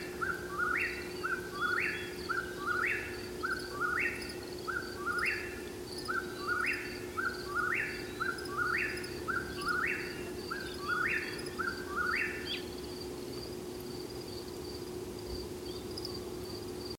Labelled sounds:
Eastern Whip-poor-will (Antrostomus vociferus)
- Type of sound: song
- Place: Kennebunk Plains Preserve, York County, Maine, United States
- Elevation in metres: 50
- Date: 2014-05-24 20:30